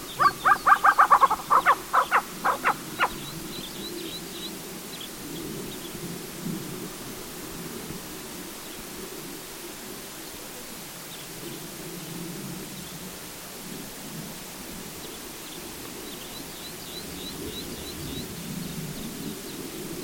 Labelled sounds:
Tibetan Snowcock (Tetraogallus tibetanus)
- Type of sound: song